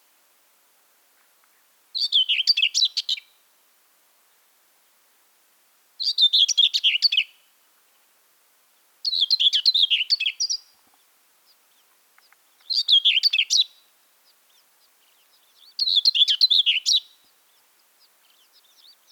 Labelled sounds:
Common Whitethroat (Curruca communis)
- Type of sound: song